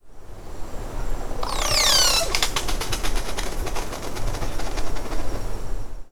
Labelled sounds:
Crested Oropendola (Psarocolius decumanus)
- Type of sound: song
- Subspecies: maculosus
- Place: Ituzaingó, Corrientes, Argentina
- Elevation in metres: 90
- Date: 2015-06-28 12:30